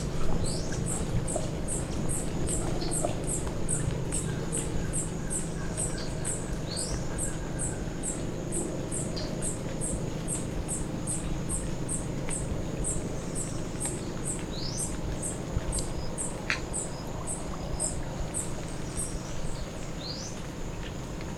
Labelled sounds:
Blue-chinned Sapphire (Chlorestes notata)
- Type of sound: call
- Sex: male
- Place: Oriximiná, Pará, Brazil
- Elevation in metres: 20
- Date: 2017-03-06 07:30